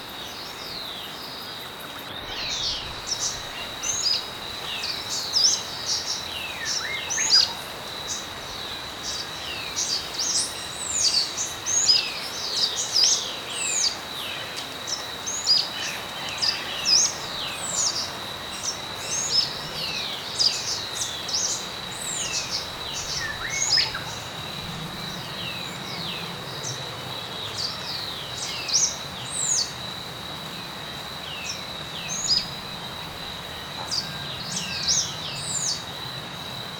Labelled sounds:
White-naped Brushfinch (Atlapetes albinucha)
- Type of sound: dawn song
- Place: Alto Bonito, Cañón del río Barbas, Vereda Cruces, Filandia, Quindío, Colombia
- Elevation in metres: 1850
- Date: 2009-03-14 06:15
- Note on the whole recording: OHM_052 _B1824